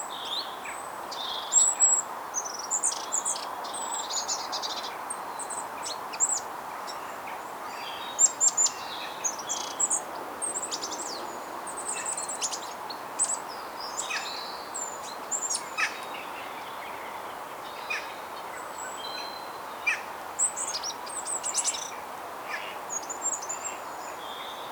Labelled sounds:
Goldcrest (Regulus regulus)